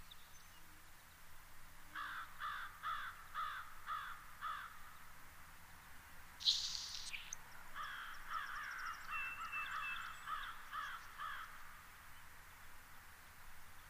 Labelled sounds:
Nelson's Sparrow (Ammospiza nelsoni)
- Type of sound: song